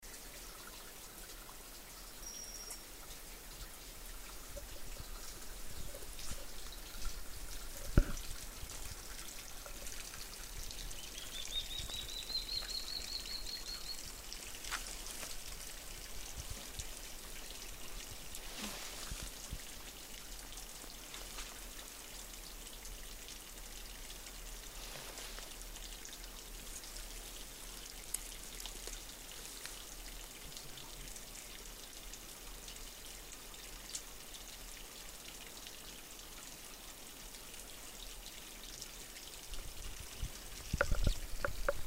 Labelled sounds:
Crescent-faced Antpitta (Grallaricula lineifrons)
- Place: Central Andes. Colombia, Colombia
- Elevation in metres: 3700
- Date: 2011-02-15 7:10